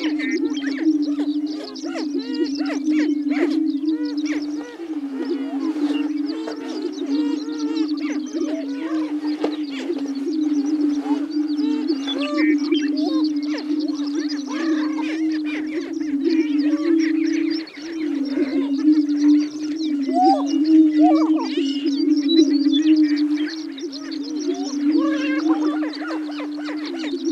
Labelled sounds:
Greater Prairie Chicken (Tympanuchus cupido)
- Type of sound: call